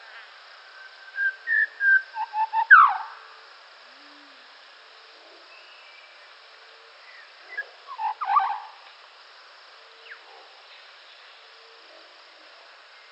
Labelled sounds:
Andaman Shama (Copsychus albiventris)